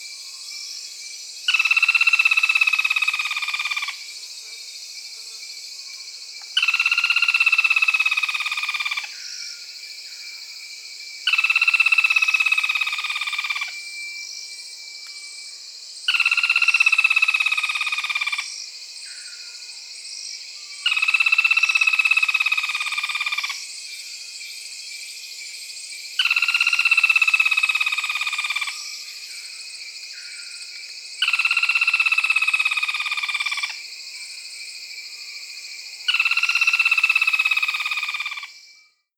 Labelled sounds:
Olive-backed Foliage-gleaner (Automolus infuscatus)
- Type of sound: song